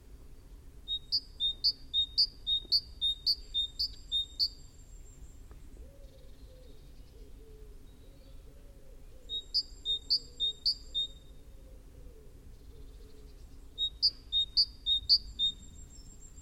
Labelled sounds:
Great Tit (Parus major)
- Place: Arrondissement du Blanc (near Mézières-en-Brenne), Indre, Centre-Val de Loire, France
- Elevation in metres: 100
- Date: 2021-03-03